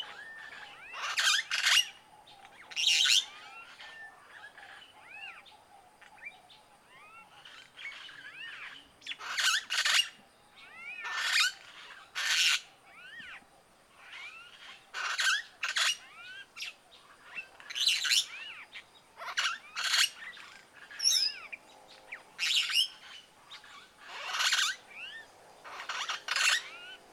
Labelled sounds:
Long-tailed Glossy Starling (Lamprotornis caudatus)